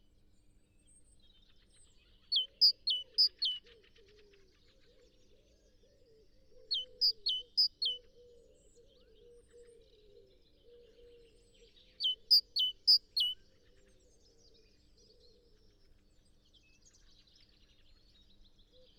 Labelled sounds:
Great Tit (Parus major)
- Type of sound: song